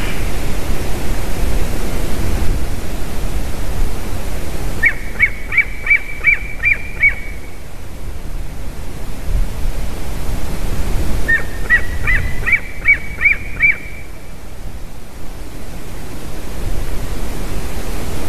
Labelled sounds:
White-tailed Eagle (Haliaeetus albicilla)